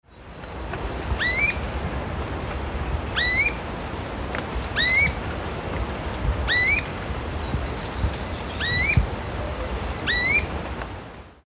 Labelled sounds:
Rufous Spinetail (Synallaxis unirufa)
- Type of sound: song
- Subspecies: unirufa
- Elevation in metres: 2500
- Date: 2000-05-01